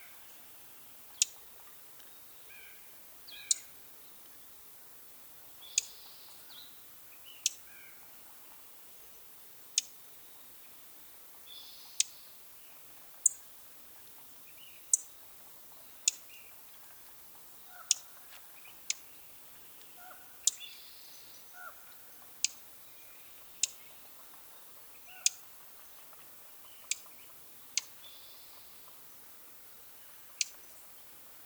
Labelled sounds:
Dark-eyed Junco (Junco hyemalis)
- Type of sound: call